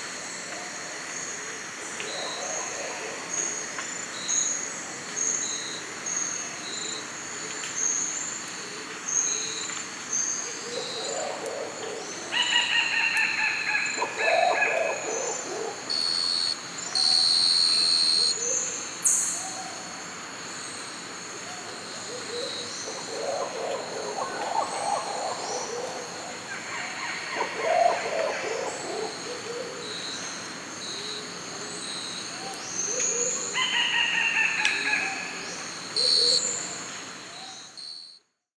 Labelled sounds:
Spot-tailed Sparrowhawk (Accipiter trinotatus)
- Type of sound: song